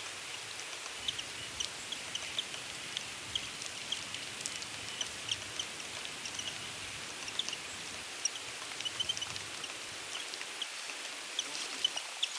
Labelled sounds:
White-throated Treerunner (Pygarrhichas albogularis)
- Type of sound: call